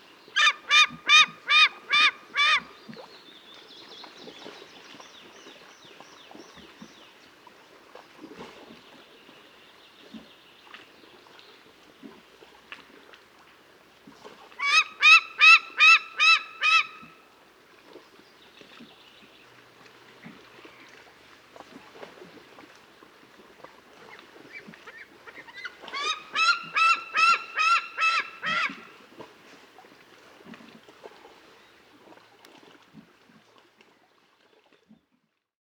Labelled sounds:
White-tailed Eagle (Haliaeetus albicilla)